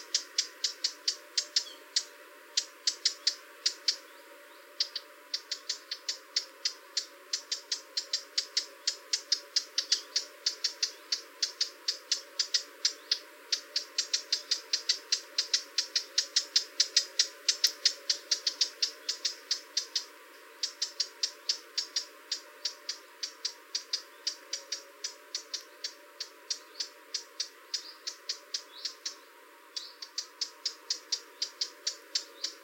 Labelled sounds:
Eurasian Blackcap (Sylvia atricapilla)